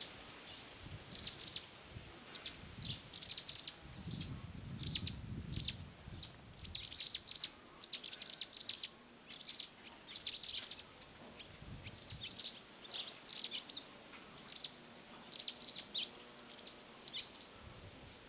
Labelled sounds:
Barn Swallow (Hirundo rustica)